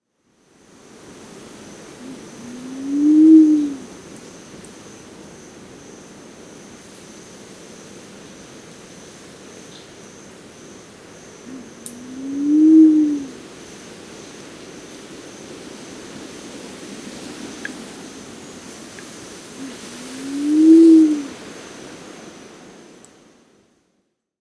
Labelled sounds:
Pacific Imperial Pigeon (Ducula pacifica)
- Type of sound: song
- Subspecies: pacifica
- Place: Utungake, Vava'u, Tonga
- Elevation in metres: 40
- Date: 2017-05-09 10:30
- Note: Gaps shortened between calls